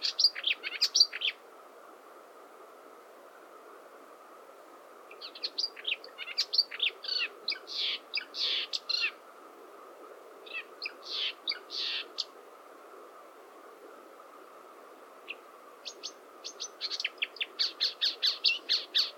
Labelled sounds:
Marsh Warbler (Acrocephalus palustris)
- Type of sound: song